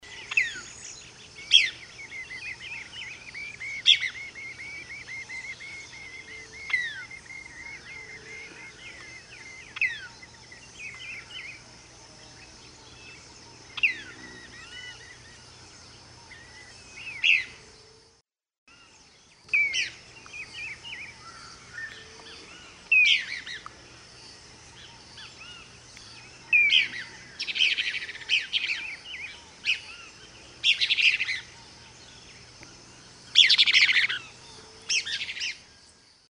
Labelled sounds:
Large Elaenia (Elaenia spectabilis)
- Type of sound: call
- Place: Pirapora, MG. Rio das Velhas, Brazil
- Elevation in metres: 540
- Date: 1999-12-18 08:10
- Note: Left bank of Rio das Velhas. Secondary riparian thickets. ST4 rattle from 0:27